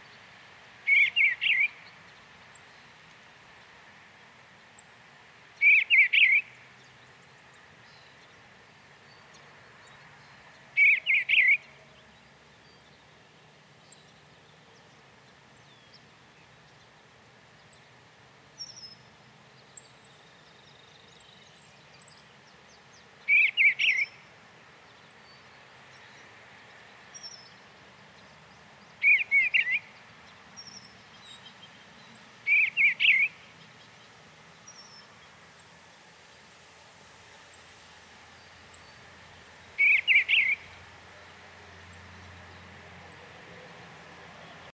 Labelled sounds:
Eastern Bluebird (Sialia sialis)
- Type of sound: song